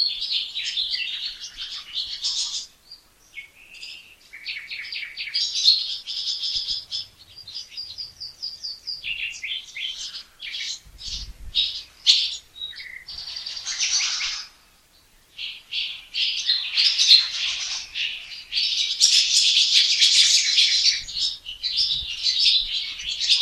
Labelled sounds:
Barn Swallow (Hirundo rustica)